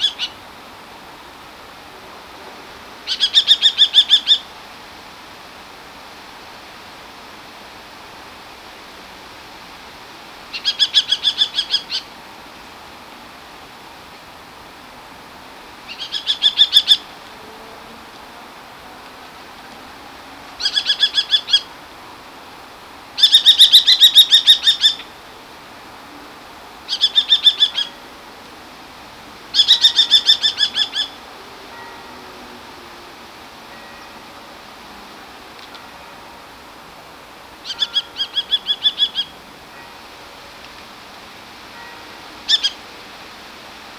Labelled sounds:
Common Kestrel (Falco tinnunculus)
- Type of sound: call